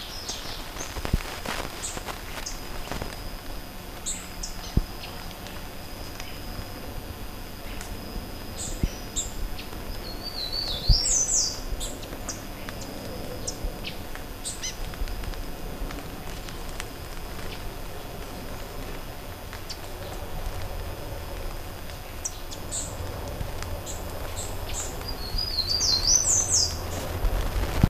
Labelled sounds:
Golden-crowned Warbler (Basileuterus culicivorus)
- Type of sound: song